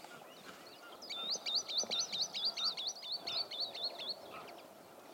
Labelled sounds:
Green Sandpiper (Tringa ochropus)
- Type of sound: flight call
- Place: Lexmond, Vijfheerenlanden, Zuid-Holland, Netherlands
- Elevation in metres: 0
- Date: 2020-04-05 08:45
- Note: Two birds migrating eastwards